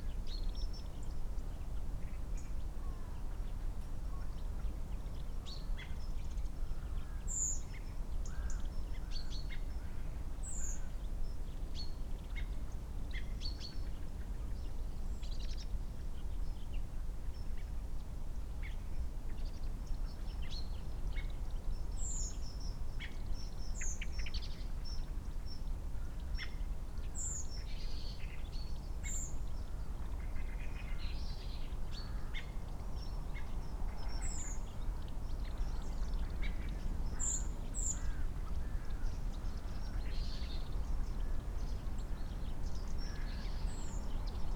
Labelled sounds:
Redwing (Turdus iliacus)